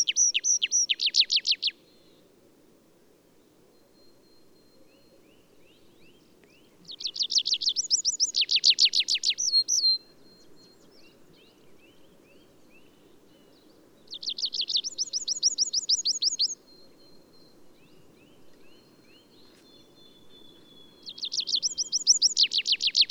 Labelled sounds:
Tree Pipit (Anthus trivialis)
- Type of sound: song